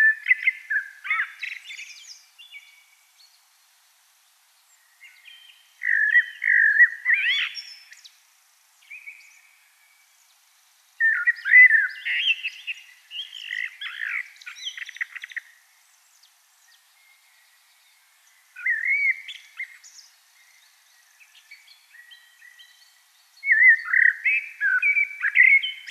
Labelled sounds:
Common Blackbird (Turdus merula)
- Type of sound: song